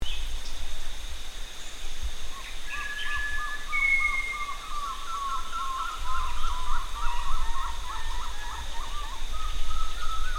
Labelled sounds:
Red-billed Dwarf Hornbill (Lophoceros camurus)
- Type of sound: call
- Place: Chimpanzee Camp, Korup National Park, Cameroon
- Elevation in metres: 160
- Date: 2015-03-11 08:33
- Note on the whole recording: Foreground Criniger chloronotus are the birds in XC263507. These Tockus camarus began singing in primary rainforest across the creek during the take. There are at least two birds in the recording